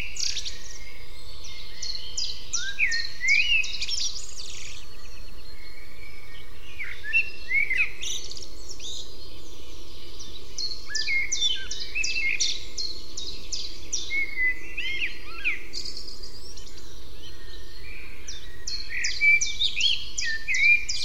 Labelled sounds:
Common Blackbird (Turdus merula)